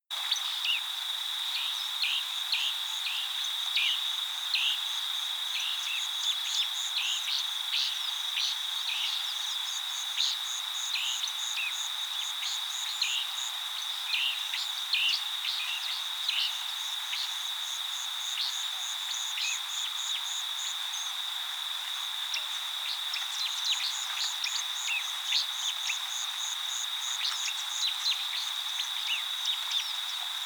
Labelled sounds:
Singing Cisticola (Cisticola cantans)
- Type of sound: song
- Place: Banda-cottage, forest edge, agricultur landscape, Mafwemiro forest, Mpwapwa, Dodoma Region, Tanzania
- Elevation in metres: 1864
- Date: 2019-06-17 17:57
- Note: For the time being uploaded as Cisticola cantans but ID is uncertain!